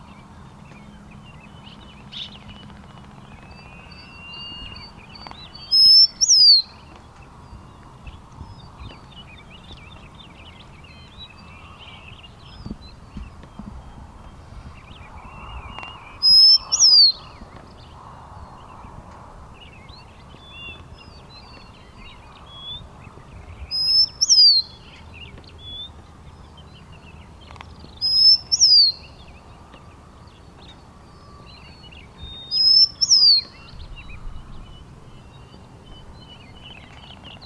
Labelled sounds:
Rufous-naped Lark (Mirafra africana)
- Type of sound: call